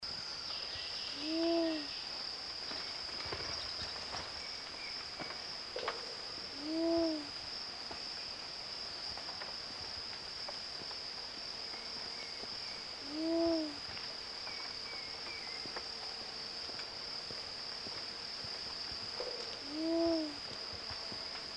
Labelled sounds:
Grey-headed Dove (Leptotila plumbeiceps)
- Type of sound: song
- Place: Rio Bravo Research Area, Orange Walk Dist., Belize
- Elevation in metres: 100
- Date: 1994-02-21